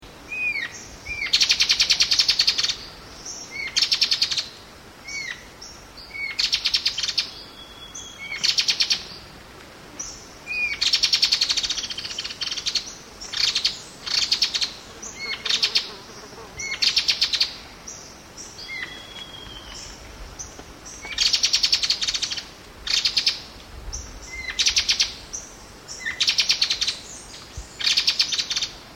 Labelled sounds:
Bluish-slate Antshrike (Thamnomanes schistogynus)
- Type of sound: call
- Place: Serranía Cuchilla, Pilón Lajas Biosphere Reserve, Beni, Bolivia
- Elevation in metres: 500
- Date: 1998-10-16 13:40
- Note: After playback of song